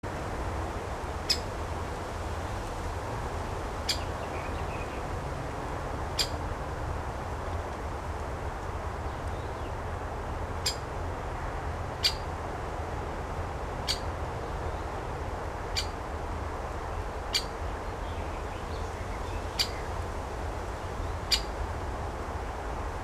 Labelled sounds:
Great Spotted Woodpecker (Dendrocopos major)
- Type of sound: call
- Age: juvenile
- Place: Botanicheskiy sad (near Cheboksary), Gorod Cheboksary, Chuvashia Republic, Russian Federation
- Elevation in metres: 180
- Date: 2019-06-26 07:00